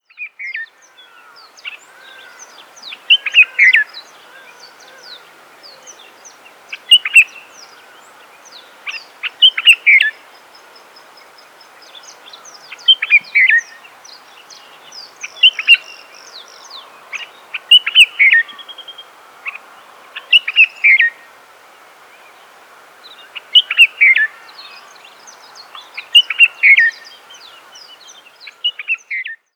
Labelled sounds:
African Red-eyed Bulbul (Pycnonotus nigricans)
- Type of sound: call
- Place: Klerksdorp, Southern DC, North West, South Africa
- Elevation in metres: 1300
- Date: 2019-05-05 06:30
- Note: Calling from bushes